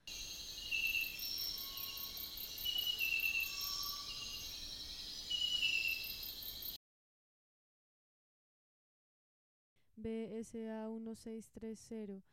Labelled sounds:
White-throated Tinamou (Tinamus guttatus)
- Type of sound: song
- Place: Colombia PNN Chiribiquete, Solano, Caquetá, Colombia
- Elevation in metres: 350
- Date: 2000-01-01